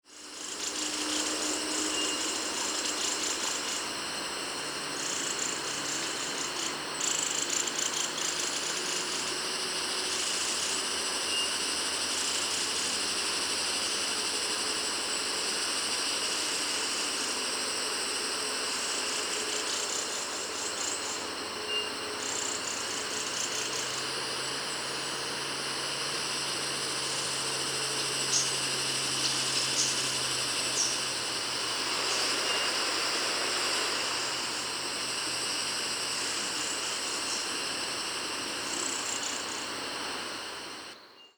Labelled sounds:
Eyebrowed Jungle Flycatcher (Vauriella gularis)
- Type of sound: alarm call
- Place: Mount Kinabalu, Sabah, Borneo, Malaysia
- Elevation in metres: 3600
- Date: 2014-01-04 16:40
- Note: Alarm for fledged nestling